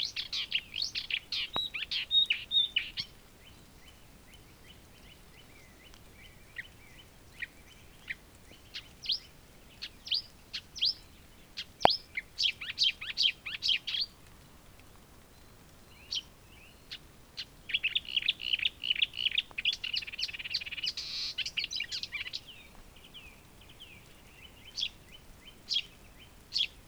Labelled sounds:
Marsh Warbler (Acrocephalus palustris)
- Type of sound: dawn song